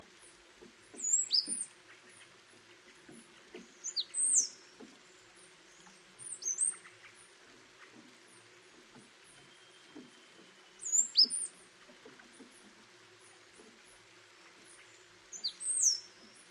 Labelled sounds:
Grey-browed Brushfinch (Arremon assimilis)
- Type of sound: song
- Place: Reserva Rio Blanco, Aguas de Manizales, Manizales, Colombia
- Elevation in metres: 2600
- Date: 2016-11-24 07:00